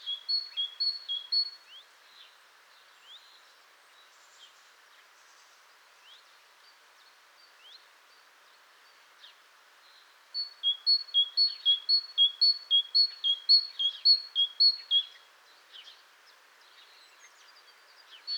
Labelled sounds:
Great Tit (Parus major)